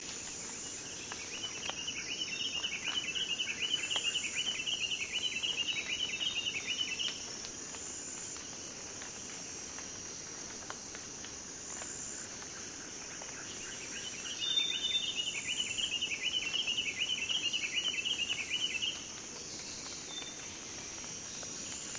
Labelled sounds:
Grey Longbill (Macrosphenus concolor)
- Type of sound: song
- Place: Parc National du Banco, Ivory Coast
- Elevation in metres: 30
- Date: 2016-12-19 08:30